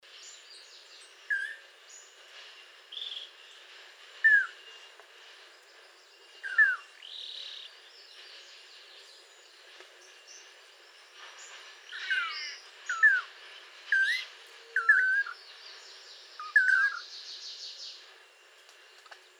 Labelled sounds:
Lance-tailed Manakin (Chiroxiphia lanceolata)
- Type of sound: song, several males at lek
- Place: Piedras, Tolima, Colombia
- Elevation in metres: 650
- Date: 2020-10-03 09:30